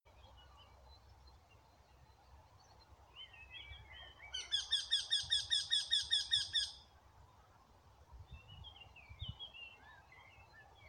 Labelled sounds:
Eurasian Wryneck (Jynx torquilla)
- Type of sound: song
- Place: Kupina, Općina Oprisavci, Brodsko-posavska županija, Croatia
- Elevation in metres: 80
- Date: 2021-05-09 09:00